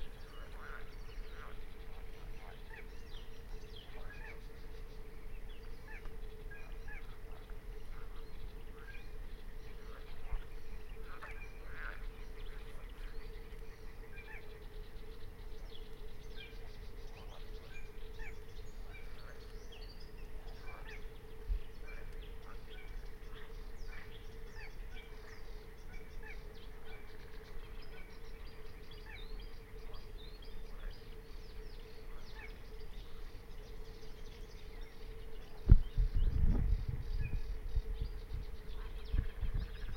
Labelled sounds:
Little Crake (Zapornia parva)
- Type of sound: song